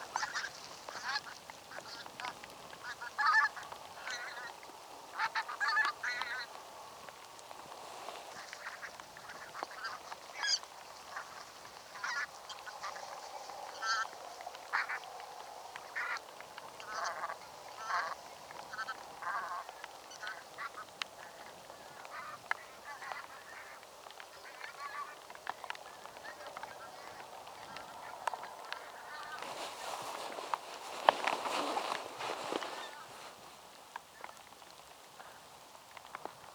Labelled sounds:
Pink-footed Goose (Anser brachyrhynchus)
- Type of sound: flight call
- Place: Eastern Region, Iceland
- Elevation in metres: 440
- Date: 2018-08-02 09:00